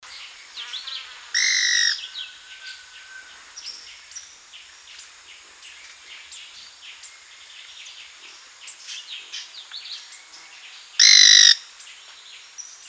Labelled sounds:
Double-banded Pygmy Tyrant (Lophotriccus vitiosus)
- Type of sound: call
- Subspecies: guianensis
- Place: Fredberg logging road, Sipaliwini, Suriname
- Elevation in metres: 90
- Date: 2019-07-27 09:46
- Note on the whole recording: Am always confused about whether to call this call or song